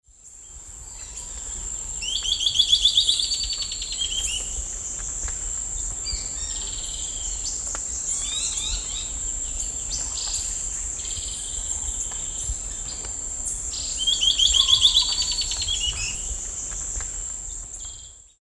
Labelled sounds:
Bicolored Antbird (Gymnopithys bicolor)
- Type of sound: song
- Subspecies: aequatorialis
- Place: Esmeraldas: San Miguel, Río Cayapas, Ecuador
- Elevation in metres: 60